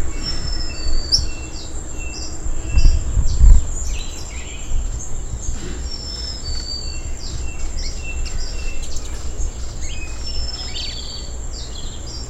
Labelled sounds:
Scaly-breasted Hummingbird (Phaeochroa cuvierii)
- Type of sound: song